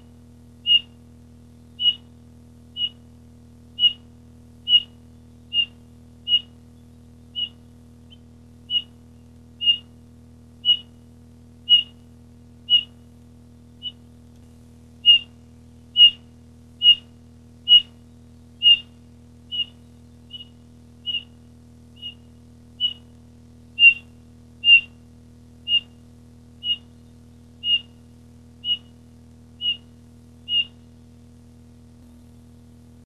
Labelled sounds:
Eurasian Bullfinch (Pyrrhula pyrrhula)
- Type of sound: call